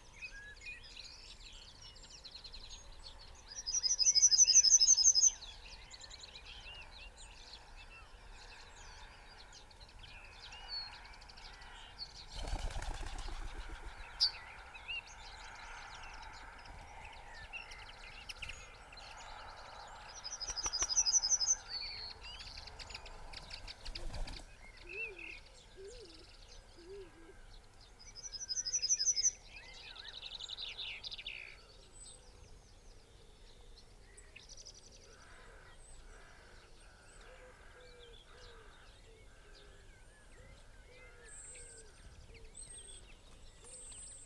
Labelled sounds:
Yellowhammer (Emberiza citrinella)
- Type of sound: song